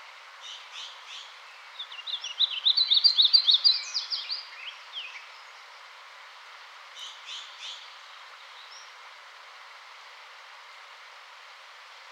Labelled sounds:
Painted Whitestart (Myioborus pictus)
- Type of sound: song